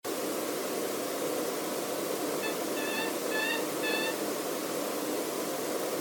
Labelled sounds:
Eurasian Coot (Fulica atra)
- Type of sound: nocturnal flight call
- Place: Great Britain (near Stirling), Stirling, Scotland, United Kingdom
- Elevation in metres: 10
- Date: 2020-10-12 01:00